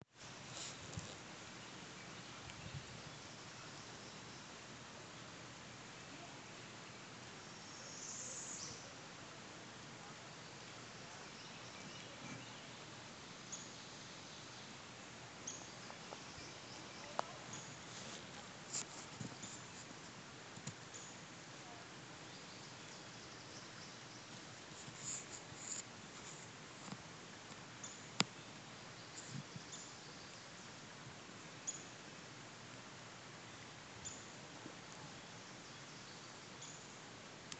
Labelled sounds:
Northern Parula (Setophaga americana)
- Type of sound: song
- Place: Shenk's Ferry Wildflower Preserve, Lancaster County, Pennsylvania, United States
- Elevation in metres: 62
- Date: 2019-04-23 10:30